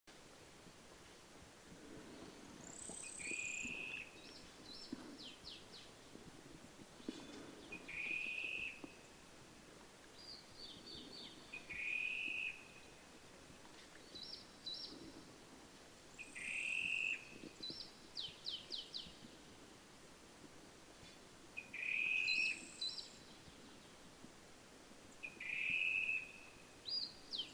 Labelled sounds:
Panao Antpitta (Grallaria oneilli)
- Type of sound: song?
- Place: Santa Barbara, Sector San Martin, PN Yanachaga-Chemillen, Pasco, Peru
- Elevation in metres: 3450
- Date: 2010-08-21 6:30